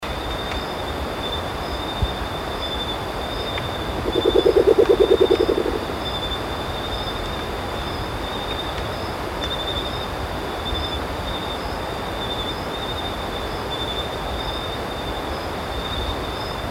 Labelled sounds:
Band-bellied Owl (Pulsatrix melanota)
- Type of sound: song
- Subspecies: melanota
- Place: Zamora-Chinchipe: Copalinga, Ecuador
- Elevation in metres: 1040
- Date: 2018-04-24 07:00